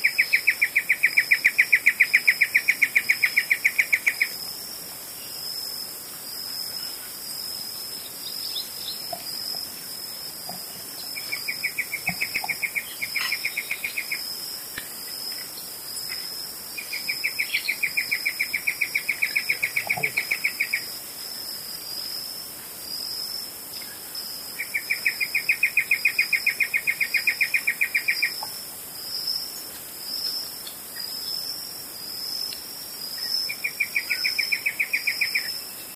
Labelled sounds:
Black-hooded Antwren (Formicivora erythronotos)
- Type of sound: song